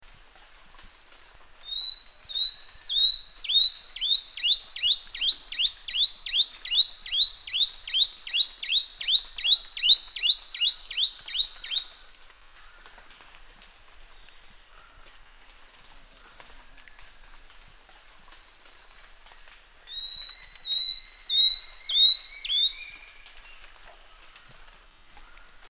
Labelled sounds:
Plain-throated Antwren (Isleria hauxwelli)
- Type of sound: song
- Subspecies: hauxwelli
- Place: Explorer's Inn, Tambopata, Peru
- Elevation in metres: 150
- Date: 2011-04-11 06:20